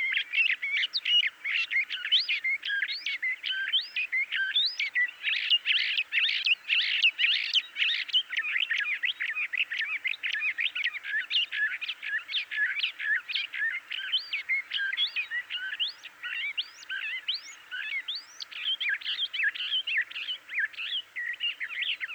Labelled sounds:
Bendire's Thrasher (Toxostoma bendirei)
- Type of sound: song